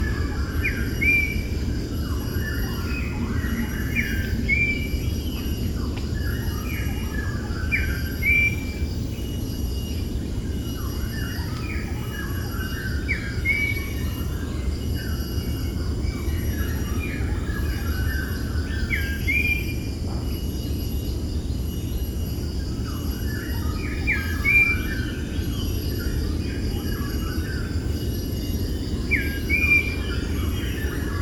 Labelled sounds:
Common Iora (Aegithina tiphia)
- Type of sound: song
- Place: Pulau Ubin, Singapore
- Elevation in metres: 0
- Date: 2021-06-26 09:30